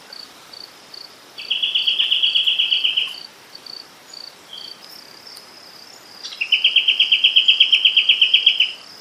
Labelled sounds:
Trilling Gnatwren (Ramphocaenus melanurus)
- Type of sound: song
- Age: adult
- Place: São Bento do Sul, Estrada do tropeiro, Santa Catarina, Brazil
- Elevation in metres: 120
- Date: 2022-05-14 12:22